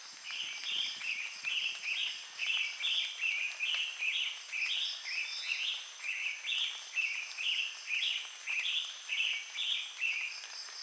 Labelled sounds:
Yellow-bellied Bulbul (Alophoixus phaeocephalus)
- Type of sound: call
- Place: Johor, Panti Forest Reserve, Bunker Trail, Malaysia
- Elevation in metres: 40
- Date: 2022-08-21 7:56